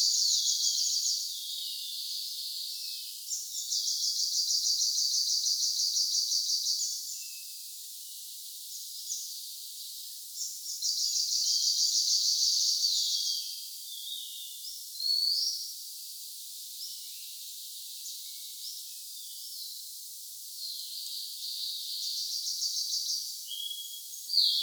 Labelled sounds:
Chapin's Apalis (Apalis chapini)
- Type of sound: song